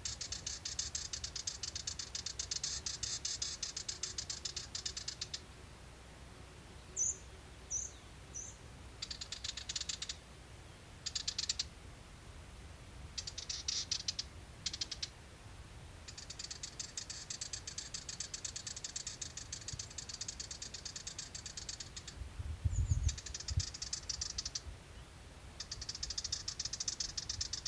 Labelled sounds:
Sardinian Warbler (Curruca melanocephala)
- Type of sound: alarm call